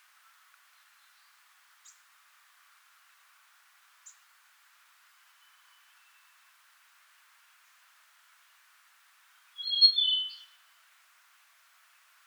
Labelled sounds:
White-tailed Robin (Myiomela leucura)
- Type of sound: song